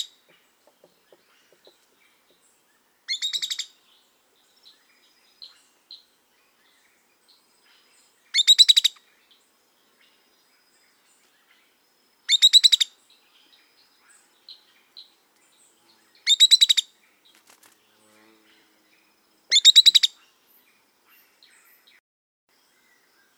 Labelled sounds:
Fork-tailed Tody-Tyrant (Hemitriccus furcatus)
- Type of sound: song